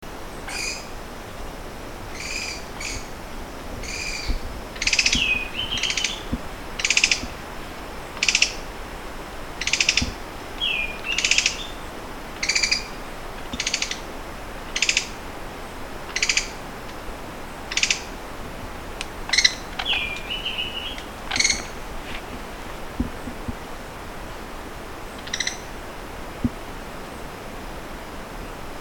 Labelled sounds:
Eye-ringed Tody-Tyrant (Hemitriccus orbitatus)
- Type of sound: call, song
- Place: Fazenda Angelim, Ubatuba SP, Brazil
- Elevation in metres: 68
- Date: 2010-07-04 15:51